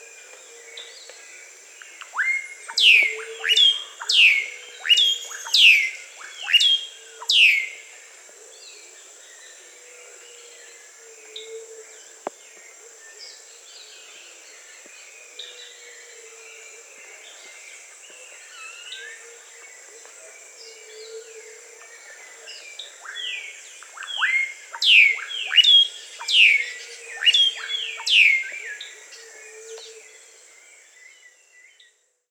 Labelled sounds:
Melodious Blackbird (Dives dives)
- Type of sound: song
- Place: Carara, San José, Costa Rica
- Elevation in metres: 320
- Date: 2022-04-10 07:00